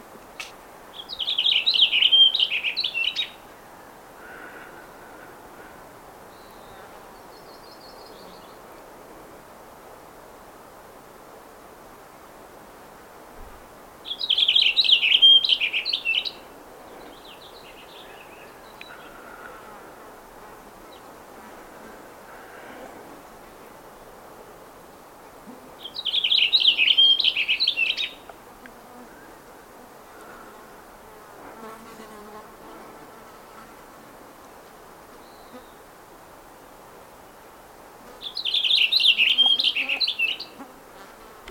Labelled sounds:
Cassin's Finch (Haemorhous cassinii)
- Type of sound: song
- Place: Island Lake, Elko County, Nevada, United States
- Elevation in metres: 3000
- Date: 2016-06-28 09:30
- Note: unsure of subspecies